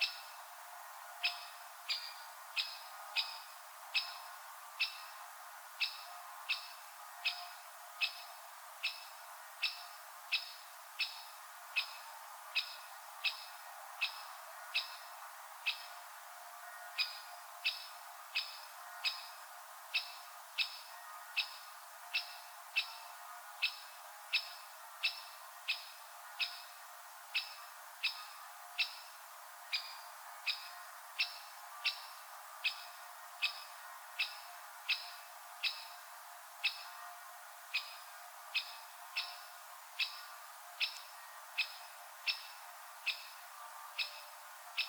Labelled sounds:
Great Spotted Woodpecker (Dendrocopos major)
- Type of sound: call